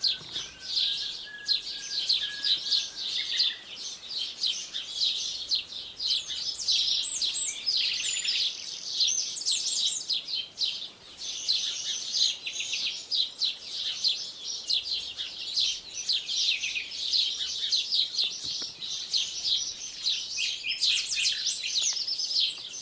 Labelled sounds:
House Sparrow (Passer domesticus)